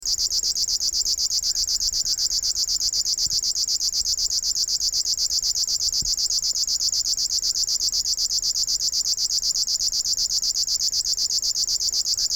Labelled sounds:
River Warbler (Locustella fluviatilis)
- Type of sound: song
- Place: Polder Bentzin, Peenetal, Mecklenburg-Vorpommern, Germany
- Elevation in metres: 0
- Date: 2017-05-22 22:30